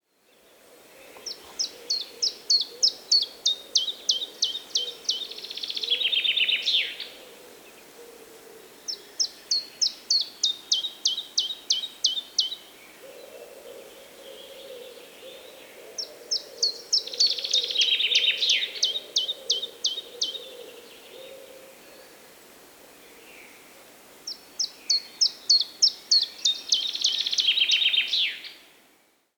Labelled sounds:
Common Chiffchaff (Phylloscopus collybita)
- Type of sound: song
- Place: Sipoonkorpi, Sipoo, Uusimaa, Finland
- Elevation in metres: 40
- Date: 2021-04-30 10:00